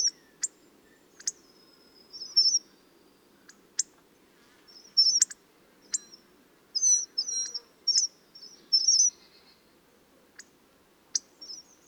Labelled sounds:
Hawfinch (Coccothraustes coccothraustes)